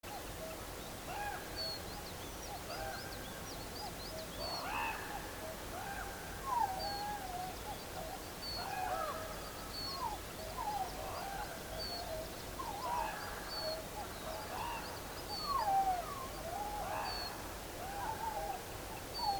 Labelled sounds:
Common Chiffchaff (Phylloscopus collybita)
- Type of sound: alarm call, call
- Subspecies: tristis
- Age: adult
- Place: Khonuu, Momskiy Natsional'nyy Ulus, Respublika Sakha (Yakutiya), Russian Federation
- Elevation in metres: 200
- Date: 2021-06-07 11:30